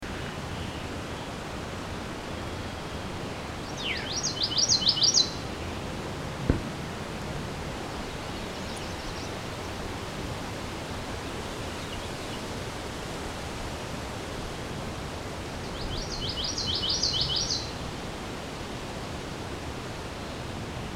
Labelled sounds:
Chestnut-sided Warbler (Setophaga pensylvanica)
- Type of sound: song
- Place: Danby (near Spencer), Tompkins County, New York, United States
- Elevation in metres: 500
- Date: 2018-06-14 08:00